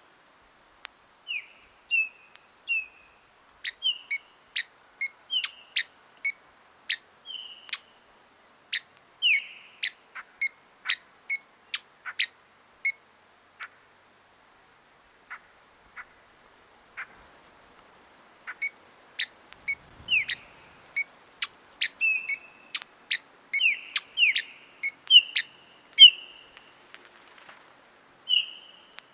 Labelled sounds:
Hooded Visorbearer (Augastes lumachella)
- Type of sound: song